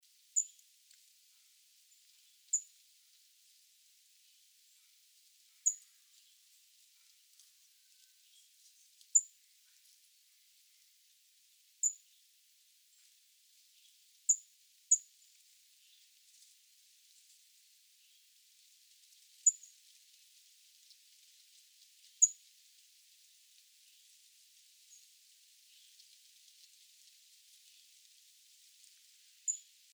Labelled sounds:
Pacific-slope Flycatcher (Empidonax difficilis)
- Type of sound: female position note
- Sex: female
- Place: Rancho Guigero, Baja California Sur, Mexico
- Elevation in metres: 500
- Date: 2019-02-19 17:46
- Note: seen; ID presumed on distribution; individual no 2 recorded on this date